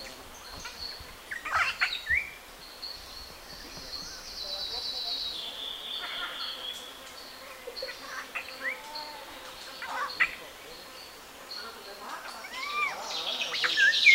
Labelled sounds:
Lesser Vasa Parrot (Coracopsis nigra)
- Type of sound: song